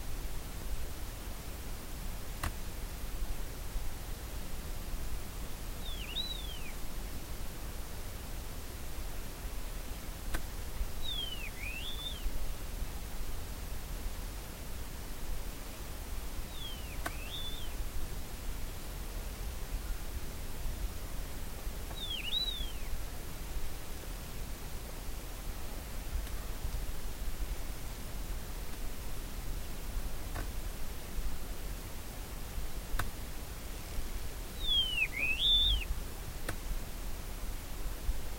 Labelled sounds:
Karoo Long-billed Lark (Certhilauda subcoronata)
- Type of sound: call